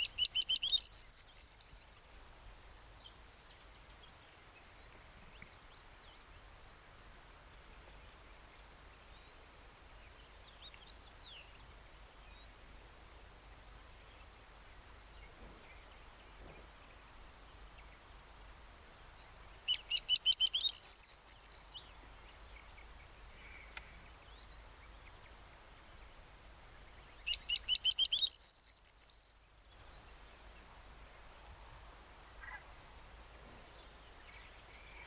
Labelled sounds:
Corn Bunting (Emberiza calandra)
- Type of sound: song